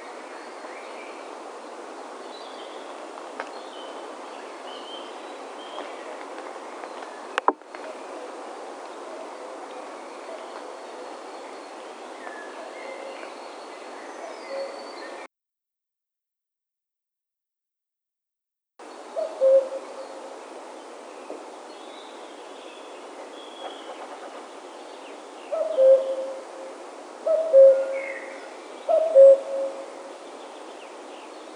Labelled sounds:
Common Cuckoo (Cuculus canorus)
- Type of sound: song